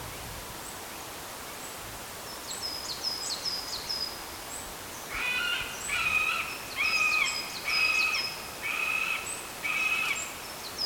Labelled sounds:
Middle Spotted Woodpecker (Dendrocoptes medius)